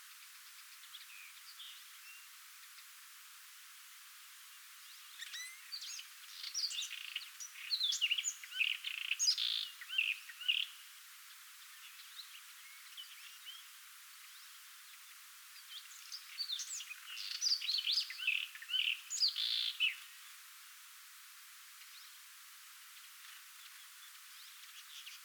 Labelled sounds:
White-throated Robin (Irania gutturalis)
- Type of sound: song